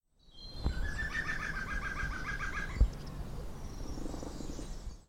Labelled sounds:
European Green Woodpecker (Picus viridis)
- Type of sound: drumming, song
- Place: Perros-Guirec, Côtes-d'Armor, Bretagne, France
- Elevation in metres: 10
- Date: 2016-04-06 06:30